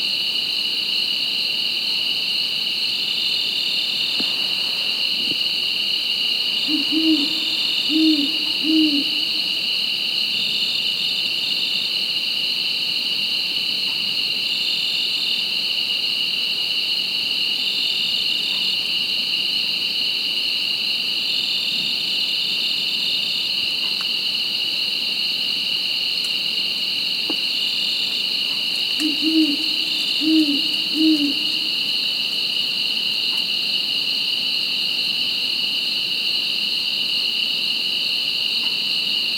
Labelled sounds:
Great Horned Owl (Bubo virginianus)
- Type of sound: song